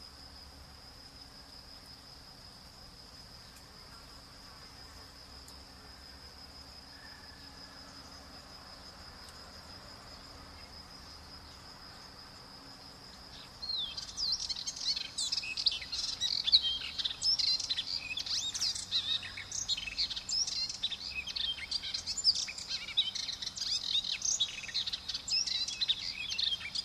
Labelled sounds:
Melodious Warbler (Hippolais polyglotta)
- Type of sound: song